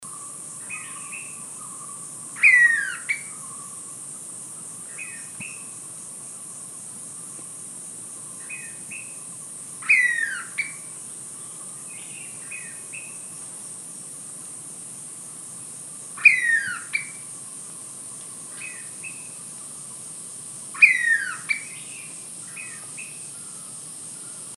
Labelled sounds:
Blue Pitta (Hydrornis cyaneus)
- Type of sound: song
- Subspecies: aurantiacus
- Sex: male
- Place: Bokor National Park, Kampot Province, Cambodia
- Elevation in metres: 950
- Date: 2013-03-02 10:03
- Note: Two birds on this track, one of which is probably the same bird as XC157231, XC157232